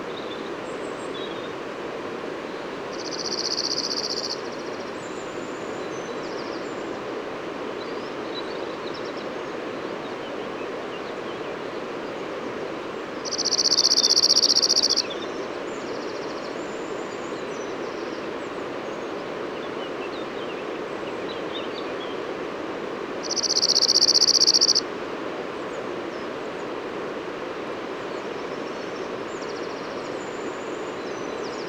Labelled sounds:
Cirl Bunting (Emberiza cirlus)
- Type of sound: song